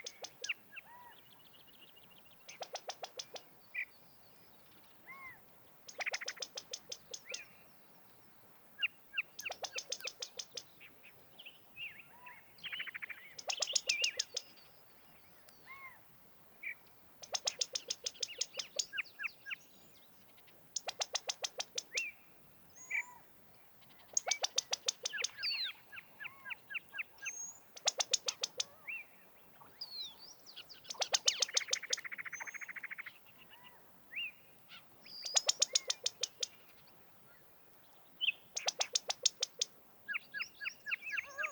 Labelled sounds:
California Quail (Callipepla californica)